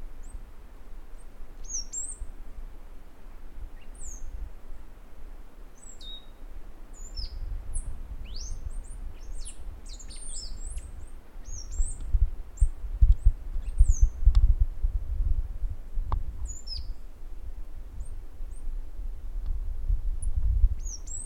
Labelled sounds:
Grey-browed Brushfinch (Arremon assimilis)